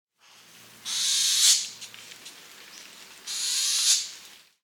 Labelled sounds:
Rufous-naped Bellbird (Aleadryas rufinucha)
- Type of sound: call
- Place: near Kumul Lodge, Enga province, Papua New Guinea
- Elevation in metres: 2400
- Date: 2012-07-24 08:00
- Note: Grating-type call